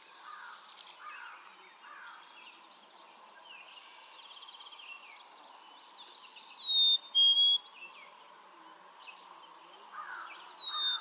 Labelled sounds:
Black-capped Chickadee (Poecile atricapillus)